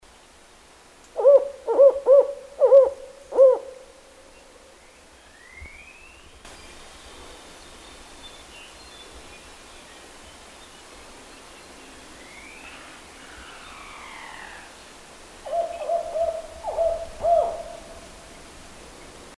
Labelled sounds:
Fulvous Owl (Strix fulvescens)
- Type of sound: call
- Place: Finca Las Nubes, Guatemala
- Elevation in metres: 1200
- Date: 2013-03-08 05:45
- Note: A pair with one bird seen well in silhouette as it flew past us on the hike up to the Horned Guan in pre dawn light